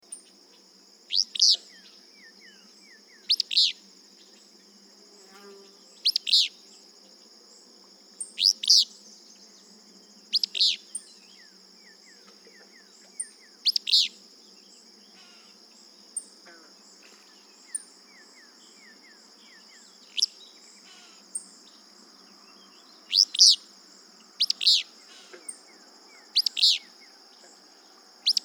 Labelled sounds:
Willow Flycatcher (Empidonax traillii)
- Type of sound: song
- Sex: male
- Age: adult
- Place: HBHS Hollis, Hillsborough County, New Hampshire, United States
- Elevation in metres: 130
- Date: 2019-08-04 13:00